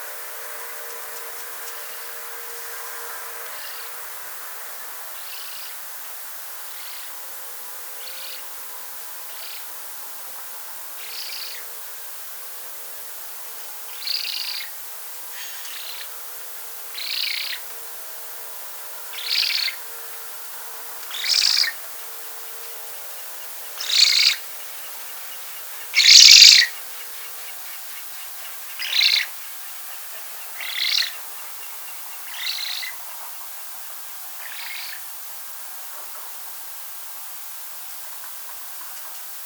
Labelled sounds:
Eurasian Spoonbill (Platalea leucorodia)
- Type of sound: begging call, nocturnal flight call
- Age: juvenile
- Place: Ida Gerhard, Netherlands
- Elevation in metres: 10
- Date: 2020-08-03 01:06